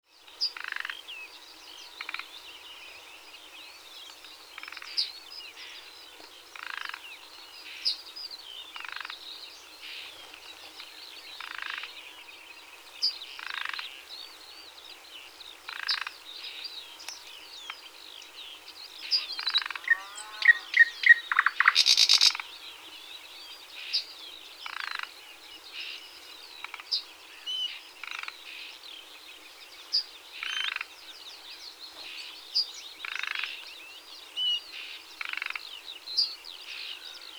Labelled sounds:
Thrush Nightingale (Luscinia luscinia)
- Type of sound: alarm call, song
- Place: Södviken, Öland, Sweden
- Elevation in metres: 0
- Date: 1966-06-25 00:00